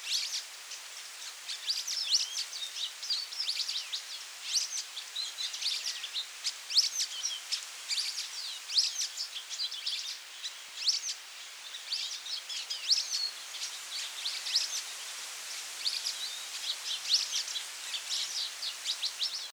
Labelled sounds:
Sulphur-bellied Flycatcher (Myiodynastes luteiventris)